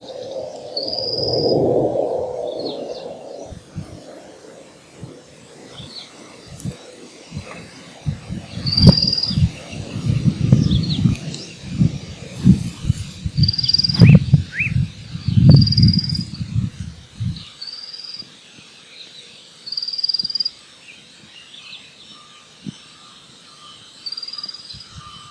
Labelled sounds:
Black Cuckooshrike (Campephaga flava)
- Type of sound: call
- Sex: male
- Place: Mabusa, Nkangala, Mpumalanga, South Africa
- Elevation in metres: 1300
- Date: 2014-10-19 09:55